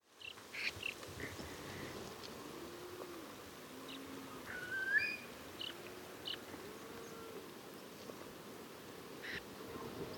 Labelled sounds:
Pectoral Sandpiper (Calidris melanotos)
- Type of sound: call, flight call
- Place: Tacumshane, Wexford, County Wexford, Ireland
- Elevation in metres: 0
- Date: 2022-09-17 17:30
- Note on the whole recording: Two of four birds together at the White Hole end of Tacumshin